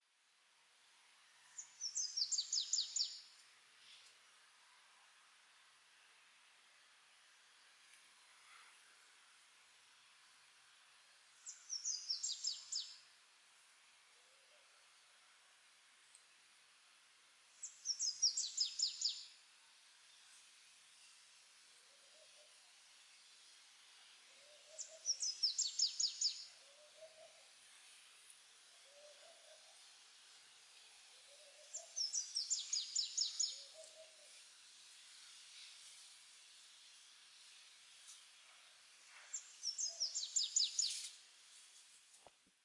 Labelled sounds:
Variable Sunbird (Cinnyris venustus)
- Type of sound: song
- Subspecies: venustus
- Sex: male
- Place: Cotonou, Littoral, Benin
- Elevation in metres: 0
- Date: 2015-10-31 12:00